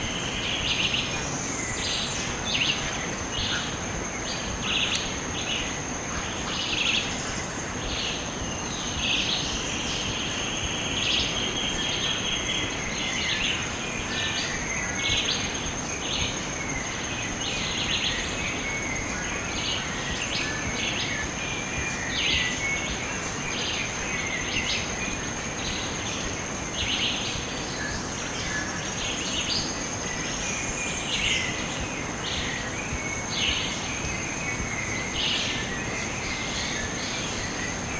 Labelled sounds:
Chivi Vireo (Vireo chivi)
- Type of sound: song